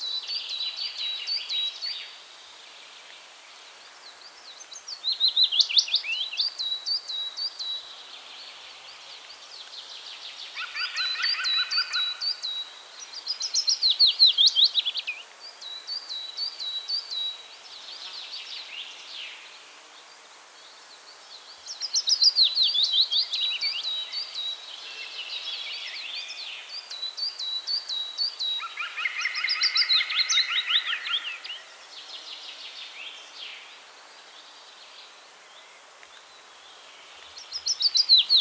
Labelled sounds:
Willow Warbler (Phylloscopus trochilus)
- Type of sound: song